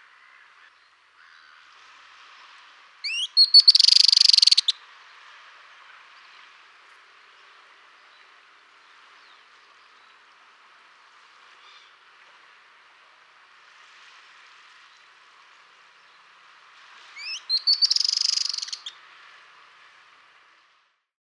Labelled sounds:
Dark-bellied Cinclodes (Cinclodes patagonicus)
- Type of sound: song